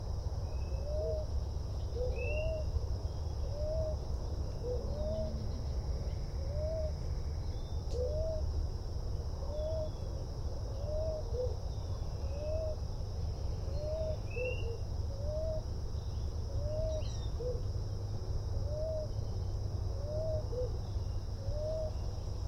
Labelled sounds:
Common Ground Dove (Columbina passerina)
- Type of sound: song
- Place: CAmino a los limones Tlayecac Morelos, Mexico
- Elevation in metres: 1400
- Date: 2016-07-13 08:30